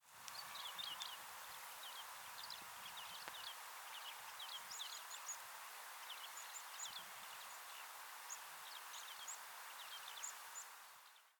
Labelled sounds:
Woodlark (Lullula arborea)
- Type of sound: flight call
- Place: Vuosaari, Helsinki, Uusimaa, Finland
- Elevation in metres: 20
- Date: 2019-10-13 09:35
- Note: A flock of four birds